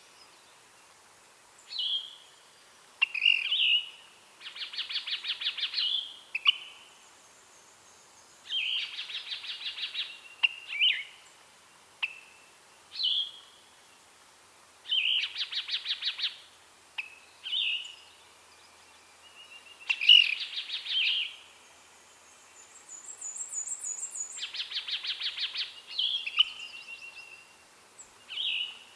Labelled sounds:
Yellow-throated Vireo (Vireo flavifrons)
- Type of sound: song